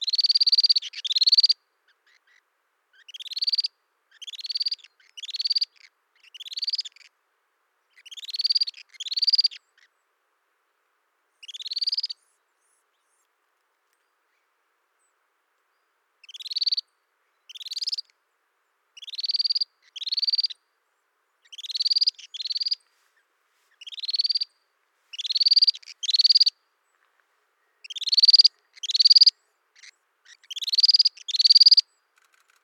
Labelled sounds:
Eye-ringed Thistletail (Asthenes palpebralis)
- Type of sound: song